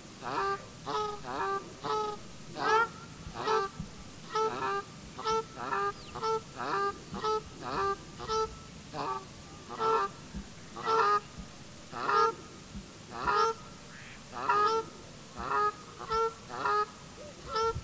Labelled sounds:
South African Shelduck (Tadorna cana)
- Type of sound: call